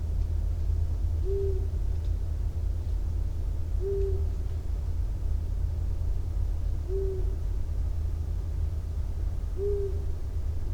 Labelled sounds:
Long-eared Owl (Asio otus)
- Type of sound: song